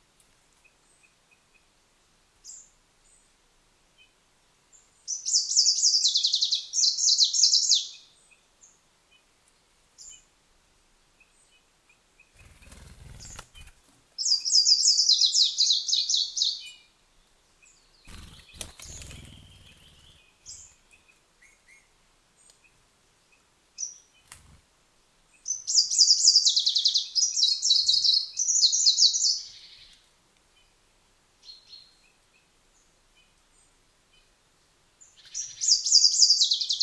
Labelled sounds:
Greenish Warbler (Phylloscopus trochiloides)
- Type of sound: song